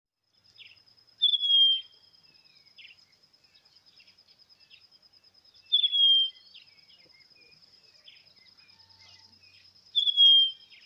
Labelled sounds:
Rosy-patched Bushshrike (Telophorus cruentus)
- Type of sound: song
- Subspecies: cathemagmenus
- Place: oljoro arusha, Tanzania
- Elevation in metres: 1000
- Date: 2020-02-14